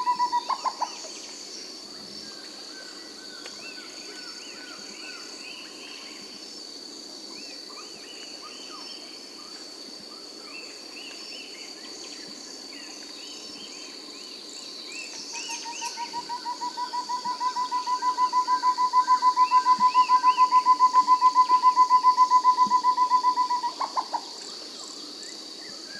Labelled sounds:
Short-tailed Antthrush (Chamaeza campanisona)
- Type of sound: song